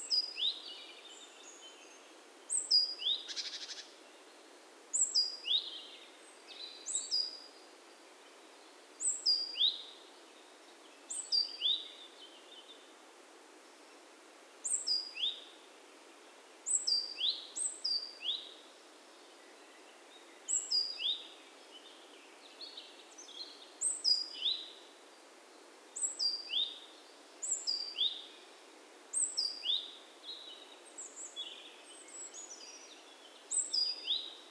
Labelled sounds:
Great Tit (Parus major)